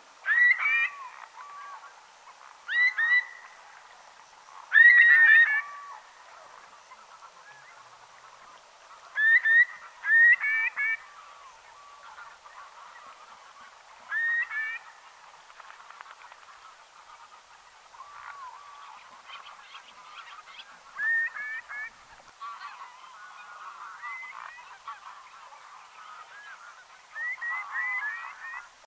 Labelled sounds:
Eurasian Curlew (Numenius arquata)
- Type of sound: call